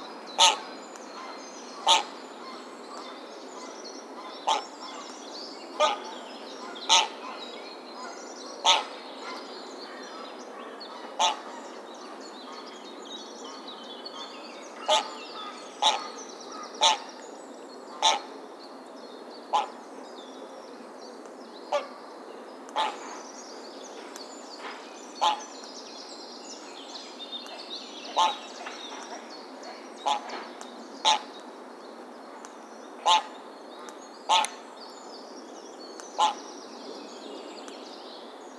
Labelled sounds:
Greylag Goose (Anser anser)